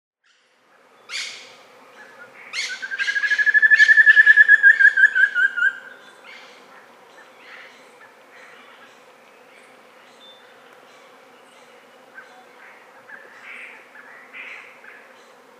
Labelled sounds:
Buff-throated Woodcreeper (Xiphorhynchus guttatus)
- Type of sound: song
- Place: Sinop, Mato Grosso, Brazil
- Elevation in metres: 340
- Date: 2016-07-31 06:30